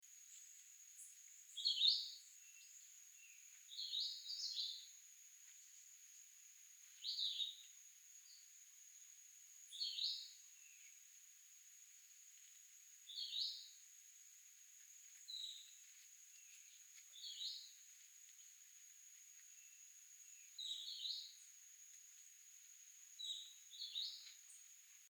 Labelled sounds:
Lesser Greenlet (Pachysylvia decurtata)
- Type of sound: song
- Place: Rio Silanche Bird Sanctuary, Puerto Quito, Pichincha, Ecuador
- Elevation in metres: 400
- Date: 2021-10-24 09:30
- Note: recorded by Samsung Galxy A5(2017)- SM-A520F